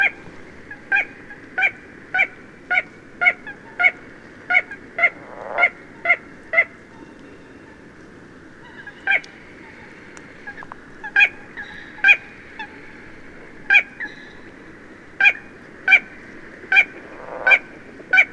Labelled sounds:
Little Crake (Zapornia parva)
- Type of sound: song
- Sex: male
- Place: Søholm engsø, Stevns Municipality, Region Zealand, Denmark
- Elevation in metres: 0
- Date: 2017-05-16 22:30